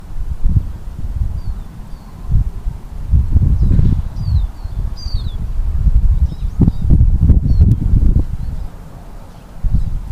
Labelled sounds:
Eurasian Siskin (Spinus spinus)
- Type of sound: call
- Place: Nieuwvliet, Sluis, Zeeland, Netherlands
- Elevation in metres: 0
- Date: 2021-10-25 11:41